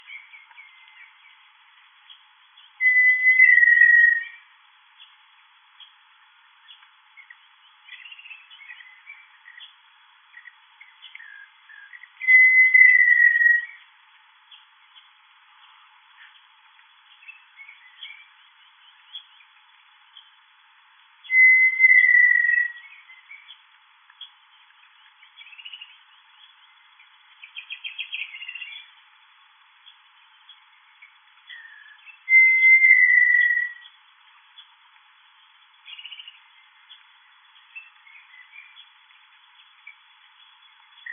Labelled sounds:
Little Tinamou (Crypturellus soui)
- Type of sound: song
- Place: San Juan Nepomuceno, Bolivar, Colombia
- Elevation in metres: 240
- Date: 2022-06-26 07:30